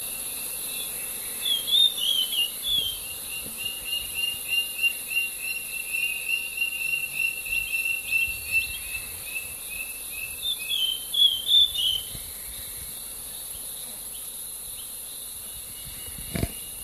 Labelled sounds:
Iringa Akalat (Sheppardia lowei)
- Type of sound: song
- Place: Ndundulu, Udzungwa Mts, Iringa Region, Tanzania
- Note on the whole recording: Possible this is the typical song, however do also check another of our recorded songs of this species which is a bit longer per 'song team'. Repeated twice, no filtnering